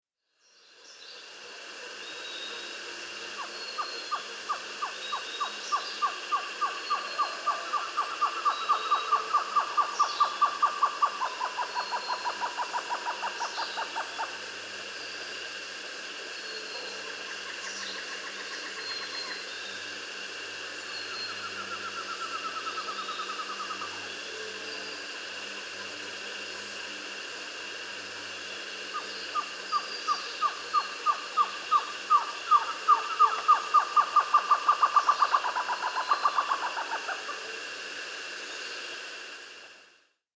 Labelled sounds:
Baird's Trogon (Trogon bairdii)
- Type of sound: song
- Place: Carara NP area, Puntarenas, Costa Rica
- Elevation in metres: 10
- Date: 2010-03-23 08:30
- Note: (Background: Black-hooded Antshrike)